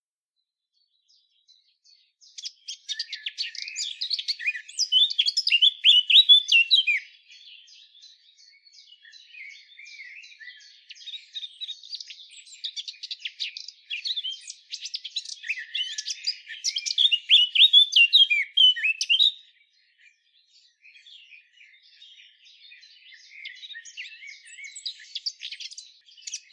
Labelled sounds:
Eurasian Blackcap (Sylvia atricapilla)
- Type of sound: song
- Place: Rheinaue Walsum, Duisburg, Nordrhein-Westfalen, Germany
- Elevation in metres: 20
- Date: 2016-07-03 18:53